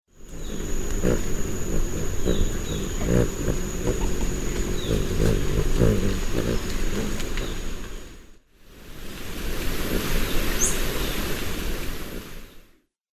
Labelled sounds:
Black-throated Hermit (Phaethornis atrimentalis)
- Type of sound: call
- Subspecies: atrimentalis
- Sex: female
- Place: Napo: Pacto Sumaco road, Ecuador
- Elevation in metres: 1305